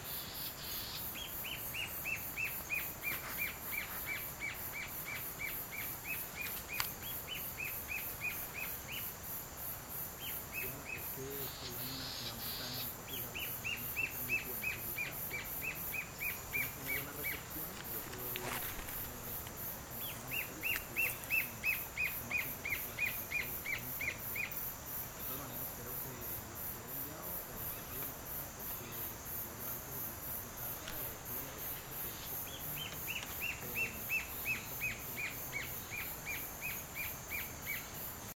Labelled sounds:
White-flanked Antwren (Myrmotherula axillaris)